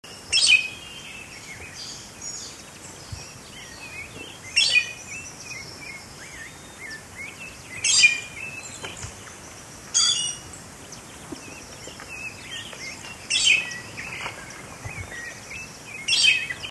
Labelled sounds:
Andean Slaty Thrush (Turdus nigriceps)
- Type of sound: call
- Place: 7 km n. Sopachuy (Chuquisaca), Bolivia
- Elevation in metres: 2700
- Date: 1997-10-26 7:00
- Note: Ref: NK CLXVIIIA 295-314